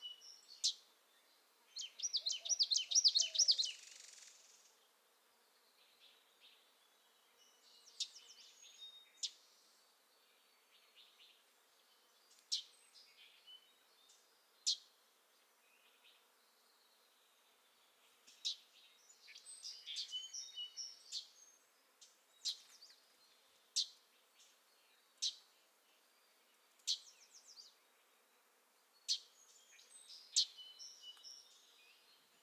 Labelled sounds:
Common Yellowthroat (Geothlypis trichas)